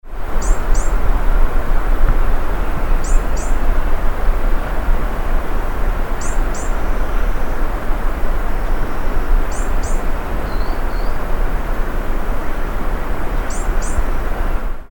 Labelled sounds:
Short-billed Honeycreeper (Cyanerpes nitidus)
- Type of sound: call
- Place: Afuasi, San Martin, Peru
- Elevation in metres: 300
- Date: 2008-12-08 8:10